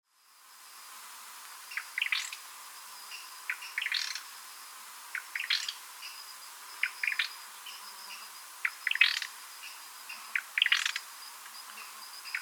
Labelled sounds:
Grey-breasted Wood Wren (Henicorhina leucophrys)
- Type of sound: call
- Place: Reserva Las Tangaras, Mindo, Pichincha, Ecuador
- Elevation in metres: 1400
- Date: 2013-12-07 14:14
- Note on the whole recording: Habitat: riparian, secondary forest